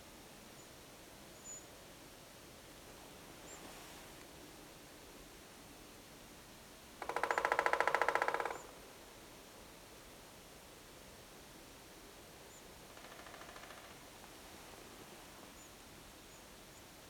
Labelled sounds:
Eurasian Three-toed Woodpecker (Picoides tridactylus)
- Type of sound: drumming